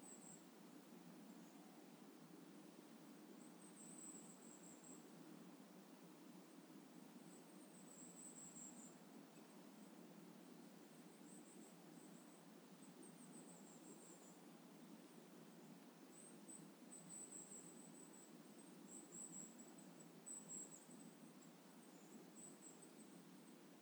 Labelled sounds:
Goldcrest (Regulus regulus)
- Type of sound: call